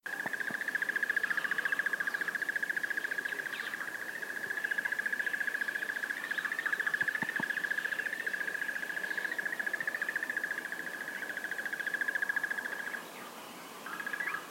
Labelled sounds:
Crested Barbet (Trachyphonus vaillantii)
- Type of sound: song
- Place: Klerksdorp, Southern DC, North West, South Africa
- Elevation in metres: 1400
- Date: 2018-09-08 08:00
- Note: In acacia thornveld. Two birds were calling from tree